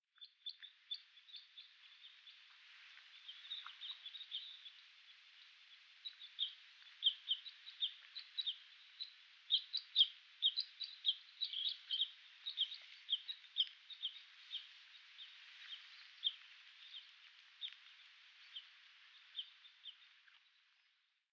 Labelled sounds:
Parrot Crossbill (Loxia pytyopsittacus)
- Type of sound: flight call
- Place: De Koog, Texel, Noord-Holland, Netherlands
- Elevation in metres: 10
- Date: 2017-10-18 11:00